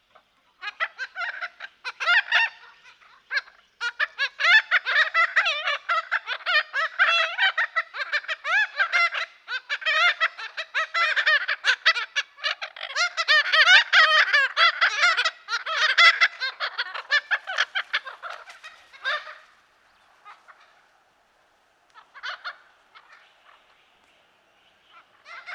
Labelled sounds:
Maroon-fronted Parrot (Rhynchopsitta terrisi)
- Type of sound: call